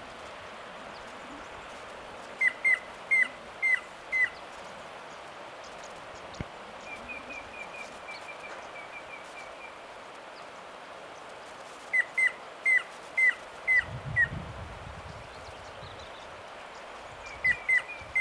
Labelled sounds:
Cajamarca Antpitta (Grallaria cajamarcae)
- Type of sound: song